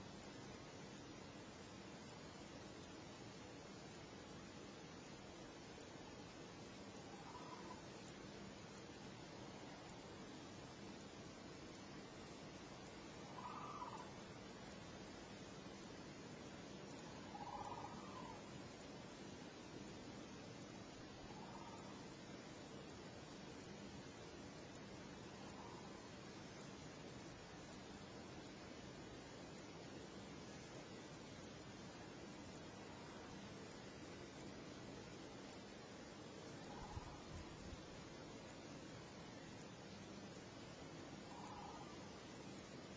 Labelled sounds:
Common Crane (Grus grus)
- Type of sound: nocturnal flight call
- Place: Lekkerkerk, Nederlek, Zuid-Holland, Netherlands
- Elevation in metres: 0
- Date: 2020-03-16 03:53